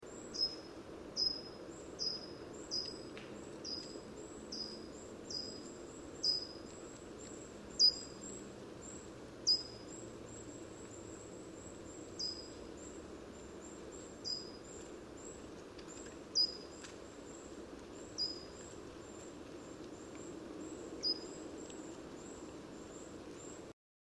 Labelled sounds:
Short-toed Treecreeper (Certhia brachydactyla)
- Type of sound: call
- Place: Saint-Pierre-la-Palud, Rhône, Auvergne-Rhône-Alpes, France
- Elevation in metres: 750
- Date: 2018-10-26 08:30